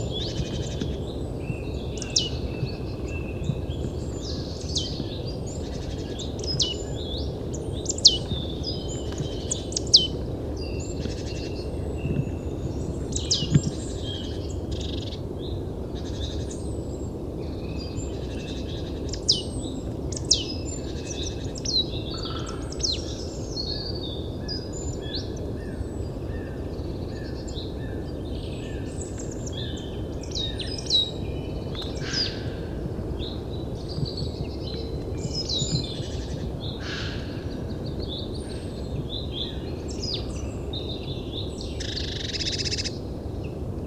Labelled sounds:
Marsh Tit (Poecile palustris)
- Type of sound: call